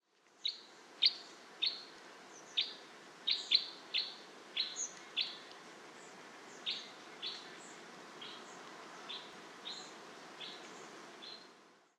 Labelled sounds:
Red Crossbill (Loxia curvirostra)
- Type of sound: call, flight call
- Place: Kåddis, Umeå, Västerbottens län, Sweden
- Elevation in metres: 60
- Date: 2023-07-20 06:00
- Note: SNR 43dB (ISO/ITU). Call type N4/C